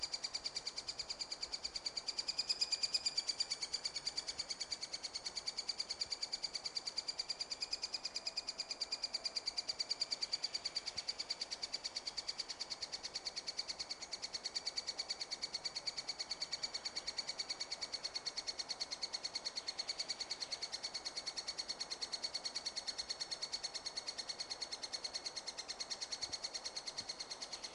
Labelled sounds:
Eurasian Three-toed Woodpecker (Picoides tridactylus)
- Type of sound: begging call
- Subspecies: alpinus
- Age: juvenile
- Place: Weilheim-Schongau (near Wildsteig), Oberbayern, Bayern, Germany
- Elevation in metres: 850
- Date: 2019-06-10 15:00
- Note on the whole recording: Jungvögel rufen ununterbrochen aus Bruthöhle in Totholzbaum. Habitat: Fichtenwald mit einzelnen Laubbäumen